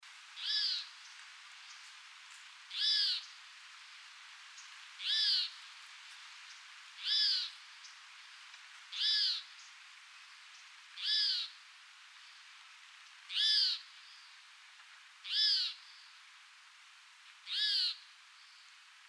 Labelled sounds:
Spotted Towhee (Pipilo maculatus)
- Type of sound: call
- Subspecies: magnirostris
- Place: Rio El Aguajo, near San Antonio de la Sierra, Baja Sur, Mexico
- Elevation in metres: 800
- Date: 2019-02-21 08:01